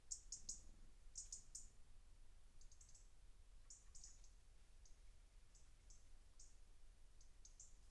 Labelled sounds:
European Robin (Erithacus rubecula)
- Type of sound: call
- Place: Córdoba, Córdoba, Andalucía, Spain
- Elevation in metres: 440
- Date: 2021-06-28 06:00